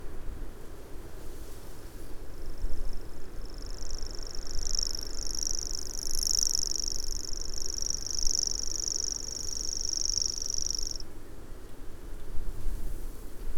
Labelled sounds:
Common Grasshopper Warbler (Locustella naevia)
- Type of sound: song
- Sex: male
- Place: Dervaig, Argyll and Bute, Scotland, United Kingdom
- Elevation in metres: 0
- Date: 2011-05-02 21:19